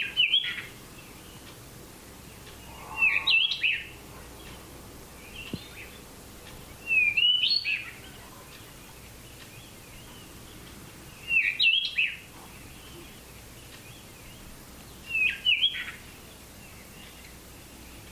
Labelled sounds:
Cape Robin-Chat (Cossypha caffra)
- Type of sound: song